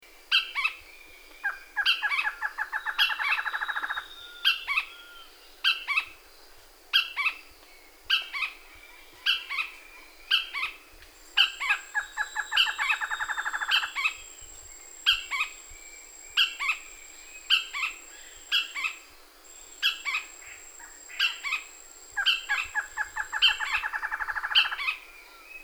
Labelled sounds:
Ruddy Spinetail (Synallaxis rutilans)
- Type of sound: song
- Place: Pacajá, Pará, Brazil
- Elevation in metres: 100
- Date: 2017-06-11 08:00